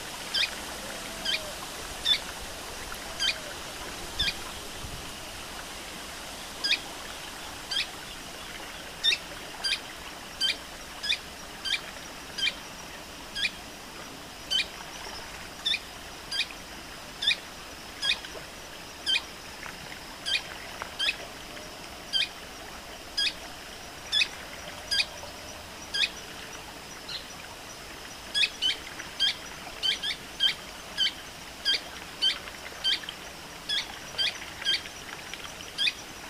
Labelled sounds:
Rusty-backed Spinetail (Cranioleuca vulpina)
- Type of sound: call